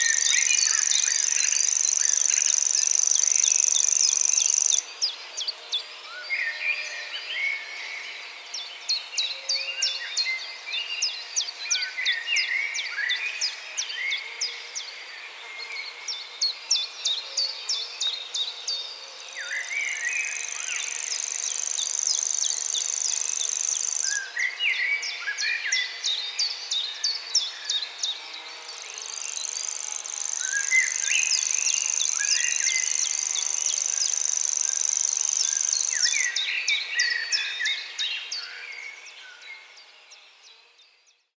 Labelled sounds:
Common Grasshopper Warbler (Locustella naevia)
- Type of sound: song